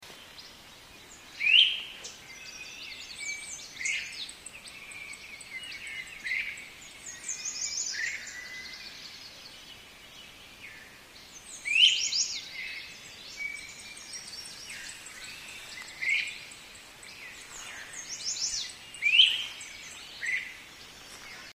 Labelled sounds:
Great Crested Flycatcher (Myiarchus crinitus)
- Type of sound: call
- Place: Kehewin Lake, Alberta, Canada
- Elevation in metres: 550
- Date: 2014-06-08 07:00